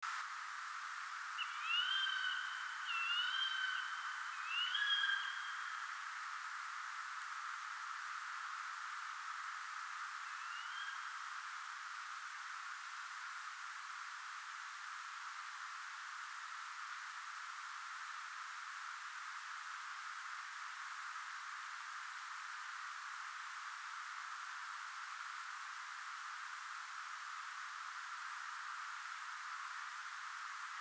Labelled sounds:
Tawny Owl (Strix aluco)
- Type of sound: call
- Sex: female
- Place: Augsburg, Siebenbrunn-Süd north, Germany
- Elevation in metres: 500
- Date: 2016-09-14 00:00
- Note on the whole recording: "3 cuts" -- in mixed forest - sound was trapped -- 1st cut: short after middnight -- 2nd cut: 4 a clock morning -- 3rd cut: 5 a clock morning